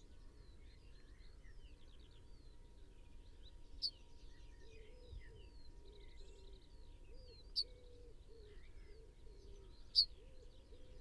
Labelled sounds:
Yellowhammer (Emberiza citrinella)
- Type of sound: call